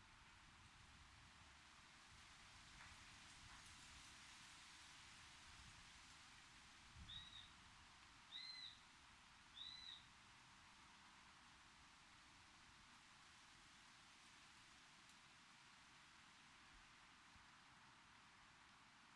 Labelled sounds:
Eurasian Sparrowhawk (Accipiter nisus)
- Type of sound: begging call